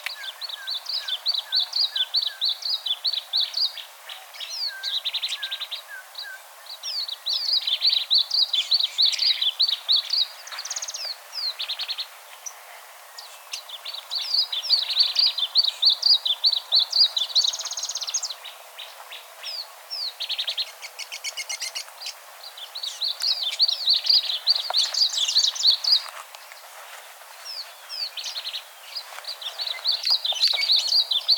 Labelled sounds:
Red-faced Crombec (Sylvietta whytii)
- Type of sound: song
- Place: Karatu, Arusha Region, Tanzania
- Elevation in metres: 1500
- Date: 2018-06-08 18:30
- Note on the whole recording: In the garden, near the restaurant. Same bird as XC440410. ID certainty 90%